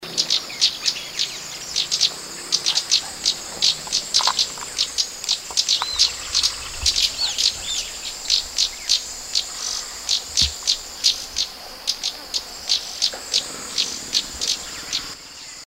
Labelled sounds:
African Stonechat (Saxicola torquatus)
- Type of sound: call
- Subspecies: salax
- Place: Kilum Ijim Protected Area, Lake Oku, Cameroon
- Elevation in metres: 2300
- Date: 2012-03-04
- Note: Several birds callling and moving through the undergrowth beside the road